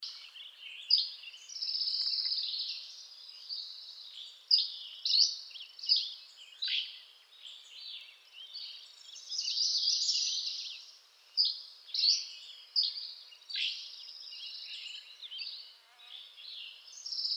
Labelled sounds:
American Dusky Flycatcher (Empidonax oberholseri)
- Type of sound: dawn song
- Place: Trout Creek, Wells Gray Provincial Park, British Columbia, Canada
- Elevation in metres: 750
- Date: 2014-06-28 04:33
- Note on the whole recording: recording best after 1:50